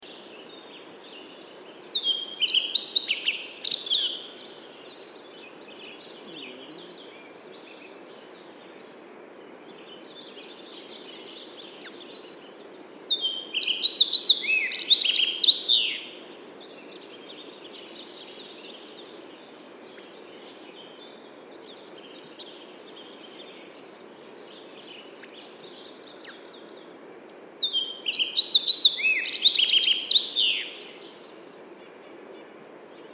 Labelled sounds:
Thick-billed Fox Sparrow (Passerella megarhyncha)
- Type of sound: song
- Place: FS Road 09, Sierra County, California, United States
- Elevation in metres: 2100
- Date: 2017-06-15 08:52